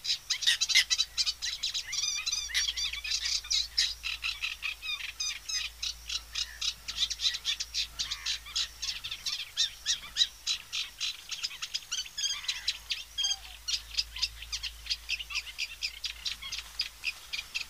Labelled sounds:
African Reed Warbler (Acrocephalus baeticatus)
- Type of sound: song